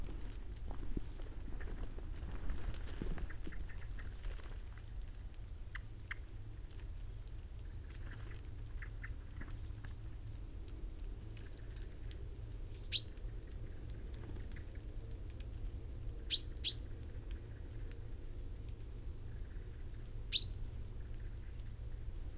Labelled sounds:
Redwing (Turdus iliacus)
- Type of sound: call, flight call
- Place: Ryedale District (near Helperthorpe), North Yorkshire, England, United Kingdom
- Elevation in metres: 80
- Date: 2012-10-21 09:37